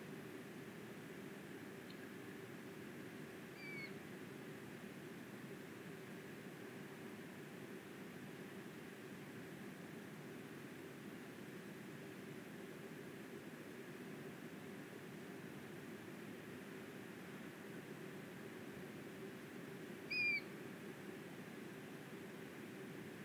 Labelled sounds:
European Golden Plover (Pluvialis apricaria)
- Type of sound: nocturnal flight call